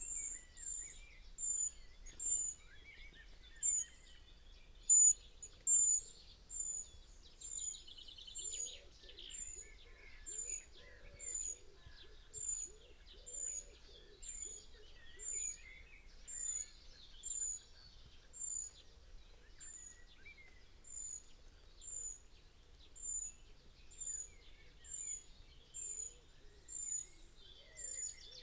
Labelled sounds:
Eurasian Treecreeper (Certhia familiaris)
- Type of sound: call
- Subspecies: britannica
- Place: Ryedale District (near West Lutton), North Yorkshire, England, United Kingdom
- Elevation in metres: 100
- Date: 2021-07-04 07:37